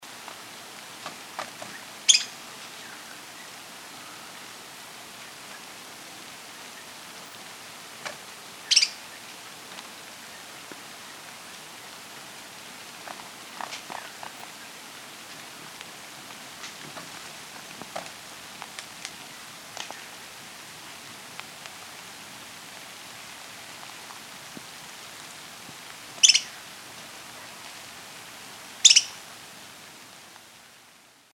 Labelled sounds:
Mottle-cheeked Tyrannulet (Phylloscartes ventralis)
- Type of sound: call, wing sounds
- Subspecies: ventralis
- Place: Boraceia Biological Station, SP state, Brazil
- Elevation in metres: 825
- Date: 2000-06-01 10:30